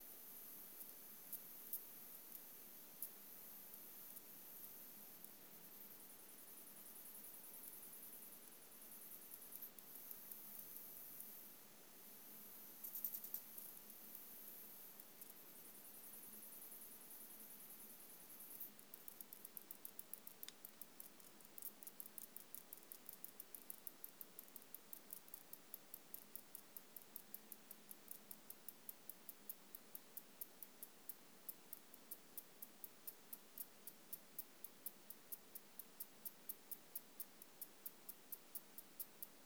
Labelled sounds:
Pacific Ducetia (Ducetia japonica)
- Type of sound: calling song
- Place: Chiang Mai, Amphoe Hangdong, Khumphaya, Thailand
- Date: 1999-08-24 22:00